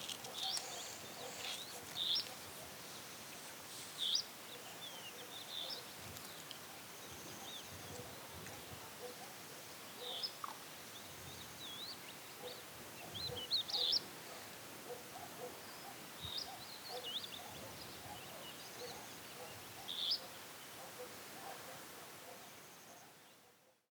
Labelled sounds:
Iberian Grey Shrike (Lanius meridionalis)
- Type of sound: call